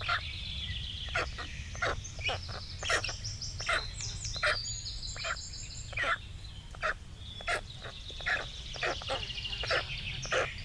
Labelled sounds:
Black Stork (Ciconia nigra)